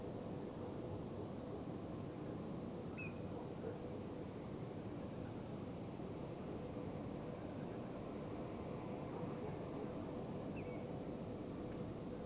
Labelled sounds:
Common Redshank (Tringa totanus)
- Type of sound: nocturnal flight call
- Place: Moeskroen, Henegouwen, Waals Gewest, Belgium
- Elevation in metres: 30
- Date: 2020-04-10 00:04